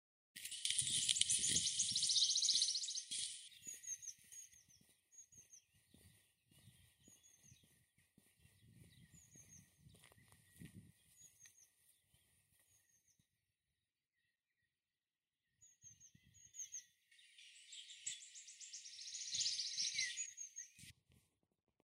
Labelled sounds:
Wood Warbler (Phylloscopus sibilatrix)
- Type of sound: song
- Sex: male
- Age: adult
- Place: Charchilla, Jura, Bourgogne-Franche-Comté, France
- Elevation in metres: 600
- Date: 2020-05-08 08:30